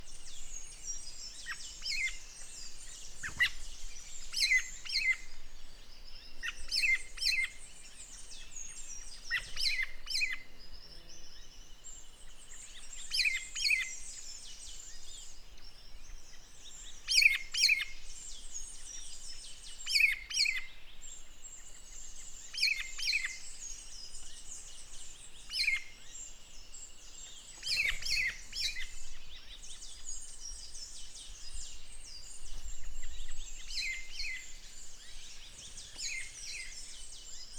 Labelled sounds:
Great Thrush (Turdus fuscater)
- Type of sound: call
- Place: RNA Arrierito Antioqueño, Anorí, Antioquia, Colombia
- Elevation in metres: 1620
- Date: 2011-01-29 06:02
- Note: alarm calls - in relatively open area near entrance to reserve